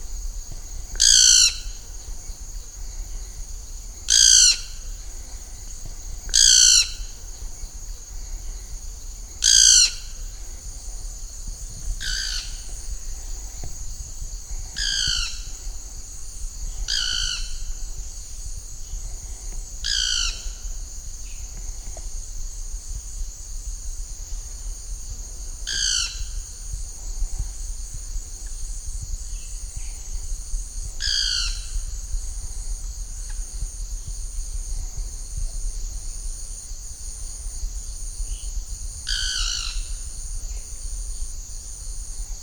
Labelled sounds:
Great Barbet (Psilopogon virens)
- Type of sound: call
- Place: Tambon Nam Nao, Amphoe Nam Nao, Chang Wat Phetchabun, Thailand
- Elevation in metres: 850
- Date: 2017-08-29 10:30